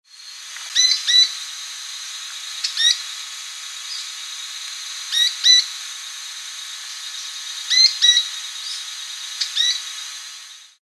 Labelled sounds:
Azara's Spinetail (Synallaxis azarae)
- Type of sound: song
- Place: PN Calilegua, Jujuy, Argentina
- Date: 2005-07-30